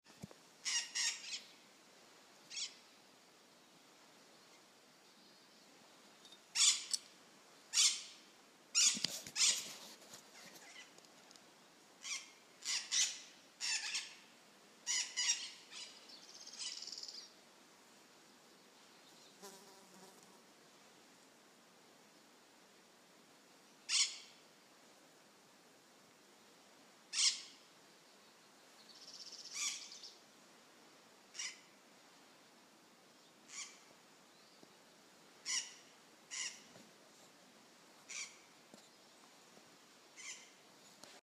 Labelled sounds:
Austral Parakeet (Enicognathus ferrugineus)
- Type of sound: call
- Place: Ushuaia, Ushuaia, Tierra del Fuego, Argentina
- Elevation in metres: 30
- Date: 2015-01-21 14:00
- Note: This was calls coming from a small flock of parakeets about 30 feet up in the trees and maybe 40 feet away. I think there is a Thorn-tailed Rayadito in the background but otherwise all the loud squawking calls are the parakeets. Towards the end of the recording they are flying away so the calls become more distant. Recorded with iPhone 5s